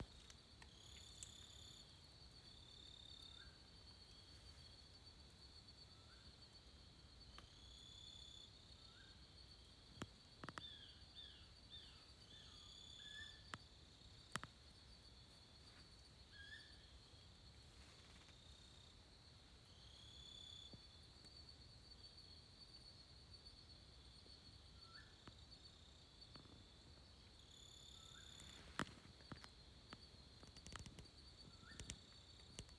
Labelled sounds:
Mountain Scops Owl (Otus spilocephalus)
- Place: Taiwan, Nantou County, Taiwan Province
- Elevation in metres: 1200
- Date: 2020-10-31 21:30